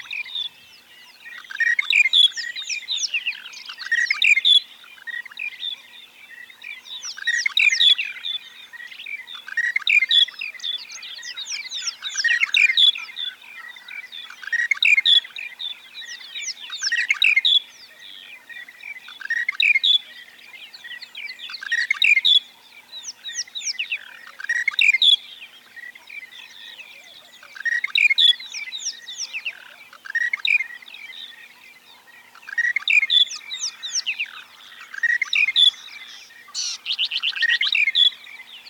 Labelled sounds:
Monotonous Lark (Mirafra passerina)
- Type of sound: song